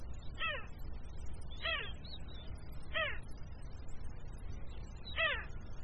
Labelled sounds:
Pin-tailed Sandgrouse (Pterocles alchata)
- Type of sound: flight call
- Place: Tajo - Salor (near Hinojal), Cáceres, Extremadura, Spain
- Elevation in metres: 380
- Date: 2023-07-11 09:30